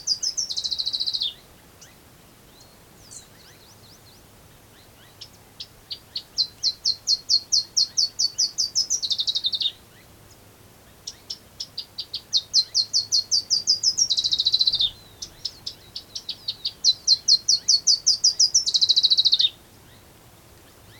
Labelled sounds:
Black-crested Warbler (Myiothlypis nigrocristata)
- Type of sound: song